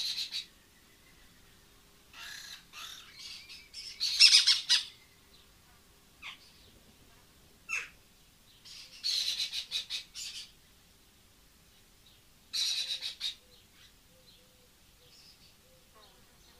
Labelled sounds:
Lesser Kestrel (Falco naumanni)